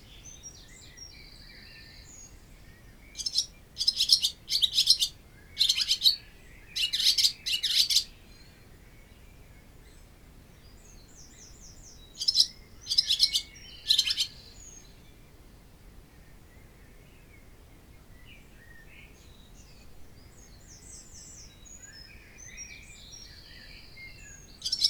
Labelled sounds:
Barn Swallow (Hirundo rustica)
- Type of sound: song